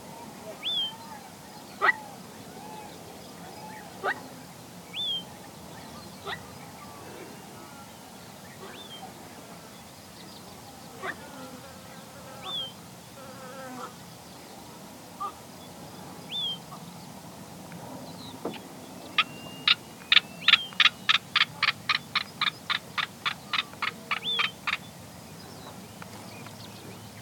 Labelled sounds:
Northern Black Korhaan (Afrotis afraoides)
- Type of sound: song